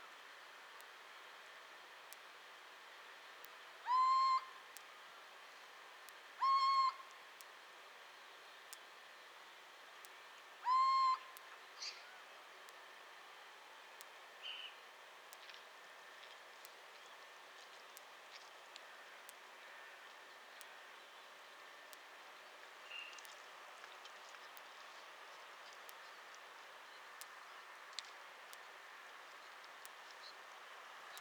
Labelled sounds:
Little Owl (Athene noctua)
- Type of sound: song